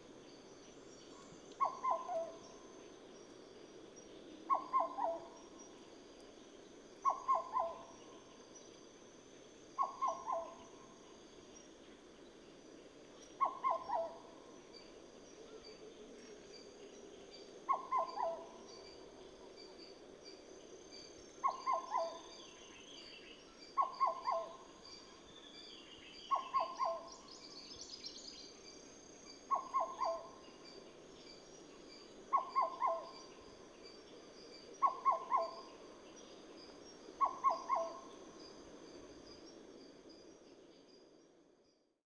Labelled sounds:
Madagascar Cuckoo (Cuculus rochii)
- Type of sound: song